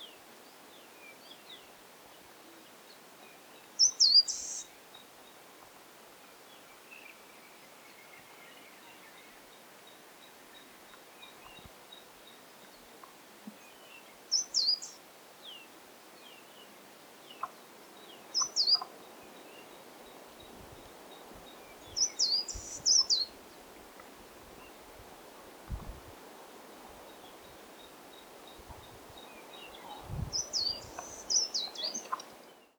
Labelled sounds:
Fairy Flycatcher (Stenostira scita)
- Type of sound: call